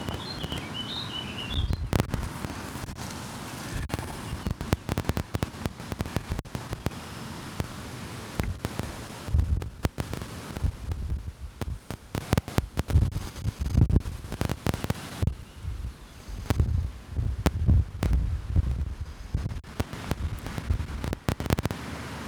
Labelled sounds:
Warbling Vireo (Vireo gilvus)
- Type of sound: song
- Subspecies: gilvus
- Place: 10 (near Bossier City), Bossier Parish, Louisiana, United States
- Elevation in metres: 50
- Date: 2015-05-31 07:05